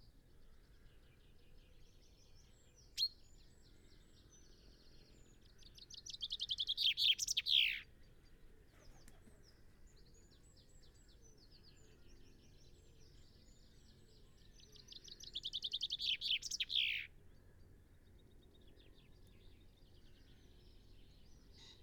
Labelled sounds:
Common Chaffinch (Fringilla coelebs)